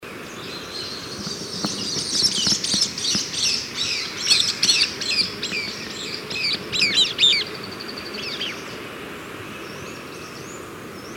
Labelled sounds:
White-collared Swift (Streptoprocne zonaris)
- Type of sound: flight call
- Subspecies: subtropicalis
- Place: Napo: pass of Cord. de los Guacamayos, Ecuador
- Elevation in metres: 2300
- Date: 1990-12-11 6:24